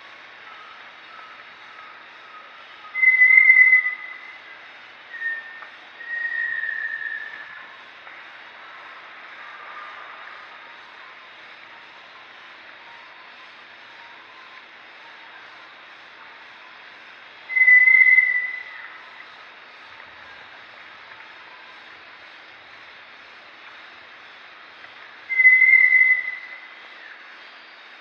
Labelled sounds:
Little Tinamou (Crypturellus soui)
- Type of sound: call